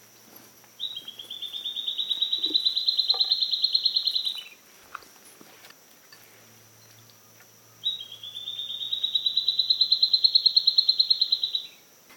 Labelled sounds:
Silvered Antbird (Sclateria naevia)
- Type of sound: song
- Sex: male
- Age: adult
- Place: Condomínio Tucunaré, Sinop-Mato Grosso, Brazil
- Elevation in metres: 320
- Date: 2022-09-17 17:55
- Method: in the hand